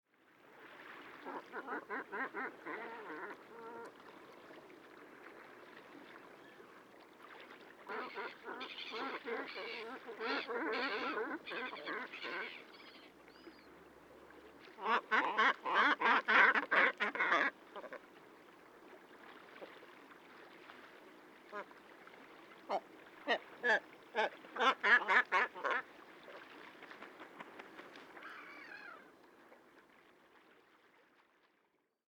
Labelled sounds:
Great Cormorant (Phalacrocorax carbo)
- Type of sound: call
- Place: Ventlinge strand, Öland, Sweden
- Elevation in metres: 0
- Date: 2019-07-14 13:04